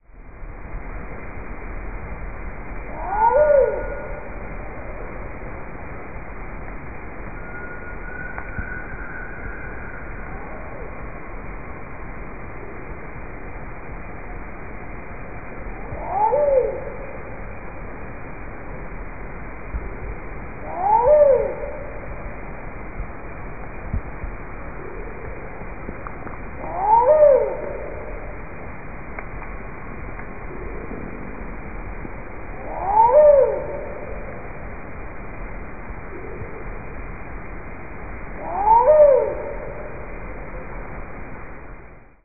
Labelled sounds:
Long-tailed Potoo (Nyctibius aethereus)
- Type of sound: call
- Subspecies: longicaudatus
- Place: Manaus. INPA tower on ZF-2, Brazil
- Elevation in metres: 110
- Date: 2020-03-07 21:00